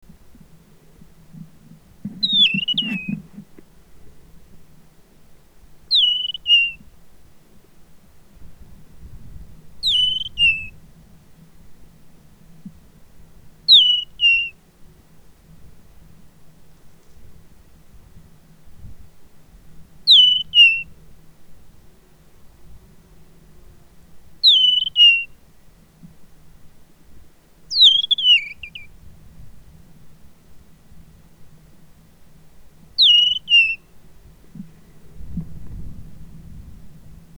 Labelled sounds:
Desert Wheatear (Oenanthe deserti)
- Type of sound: song
- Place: Tata, Guelmim-Es Semara, Morocco
- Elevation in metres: 460
- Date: 2000-03-03 16:30